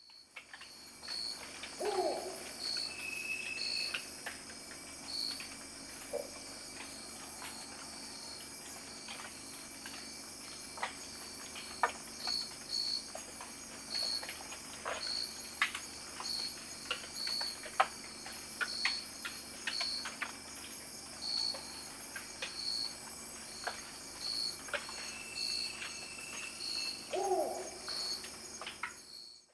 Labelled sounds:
Barred Eagle-Owl (Bubo sumatranus)
- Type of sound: call
- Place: Lower Kinabatangan River, Sabah, Borneo, Malaysia
- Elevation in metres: 20
- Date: 2015-07-23 05:00